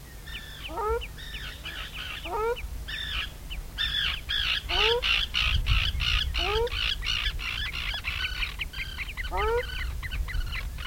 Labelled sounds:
Common Tern (Sterna hirundo)
- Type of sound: call